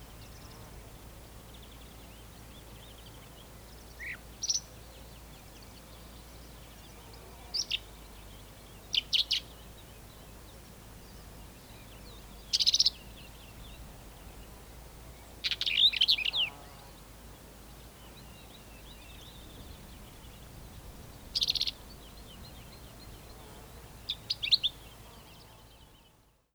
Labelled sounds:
Western Black-eared Wheatear (Oenanthe hispanica)
- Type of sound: song